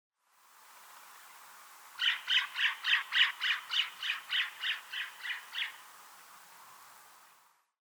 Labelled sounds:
California Scrub Jay (Aphelocoma californica)
- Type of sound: flight call
- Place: Pine Creek Rd off Sunrise Hwy, Cleveland National Forest. San Diego Co, California, United States
- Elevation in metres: 1600
- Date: 2012-03-15 12:26